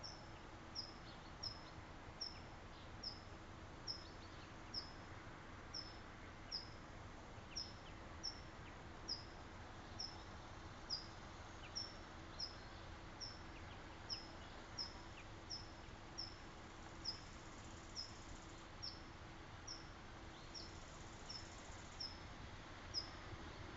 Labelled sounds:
Tree Pipit (Anthus trivialis)
- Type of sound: alarm call